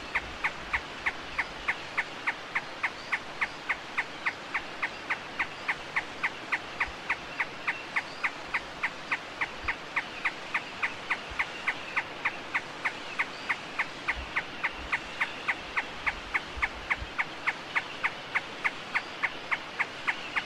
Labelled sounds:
Rufous-vented Tapaculo (Scytalopus femoralis)
- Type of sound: song